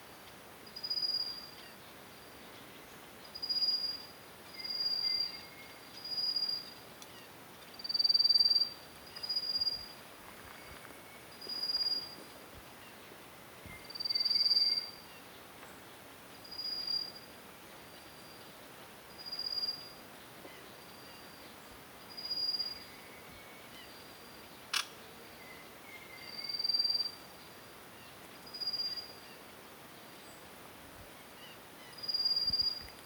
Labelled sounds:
Rufous-faced Warbler (Abroscopus albogularis)
- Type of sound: song
- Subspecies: fulvifacies
- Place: Taiwan, Nantou County, Taiwan Province
- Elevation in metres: 1300
- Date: 2020-01-03 07:31
- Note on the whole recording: Typical song